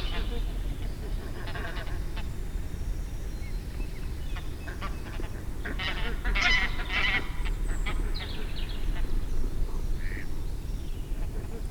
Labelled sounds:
Greylag Goose (Anser anser)
- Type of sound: call